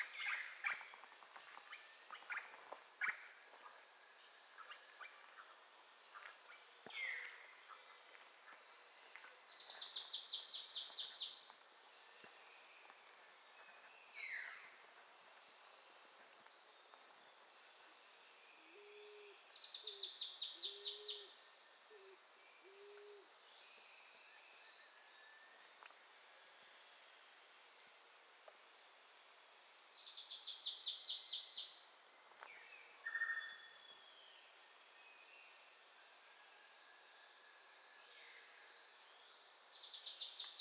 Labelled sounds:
Black-throated Antbird (Myrmophylax atrothorax)